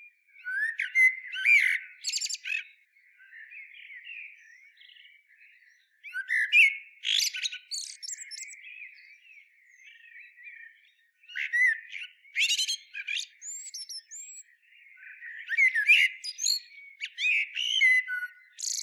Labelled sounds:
Common Blackbird (Turdus merula)
- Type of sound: song